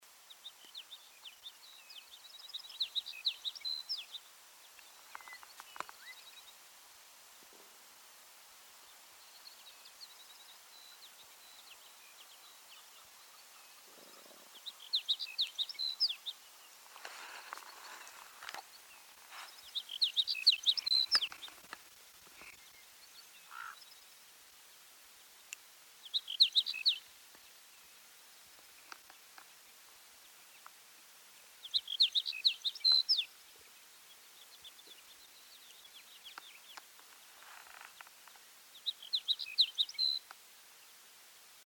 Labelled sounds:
Bell's Sparrow (Artemisiospiza belli)
- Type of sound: song
- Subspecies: canescens
- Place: Butterbredt Canyon, Kern County, California, United States
- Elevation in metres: 1400
- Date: 1999-05-20 05:35